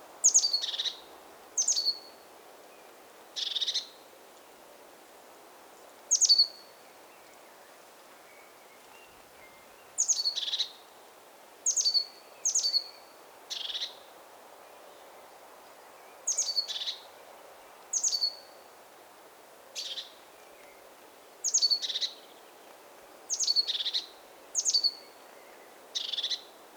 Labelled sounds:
African Blue Tit (Cyanistes teneriffae)
- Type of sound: alarm call